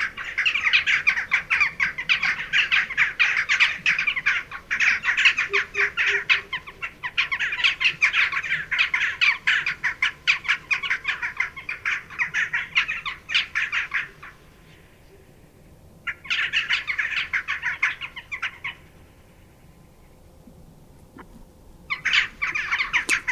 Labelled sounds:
Western Jackdaw (Coloeus monedula)
- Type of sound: call